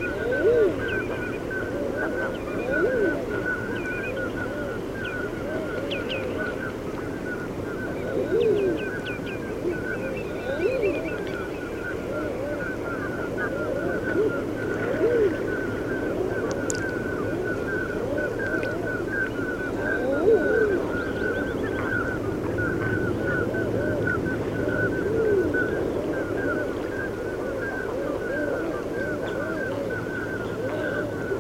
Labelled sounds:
Common Scoter (Melanitta nigra)